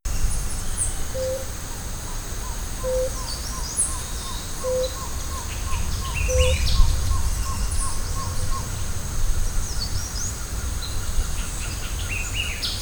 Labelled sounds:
Blue Ground Dove (Claravis pretiosa)
- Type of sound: song
- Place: San Francisco Nature Reserve, Torti, Panama
- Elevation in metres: 320
- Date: 2017-06-07 08:52